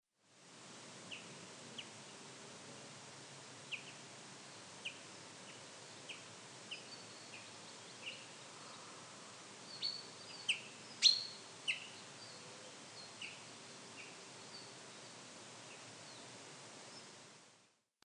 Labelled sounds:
Common Chaffinch (Fringilla coelebs)
- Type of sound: call
- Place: Toftberget, Östervåla area, Uppland, Sweden
- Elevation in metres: 70
- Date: 2013-04-11 09:30
- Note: 'Tjup' and 'pink' flight calls of migrants birds flying by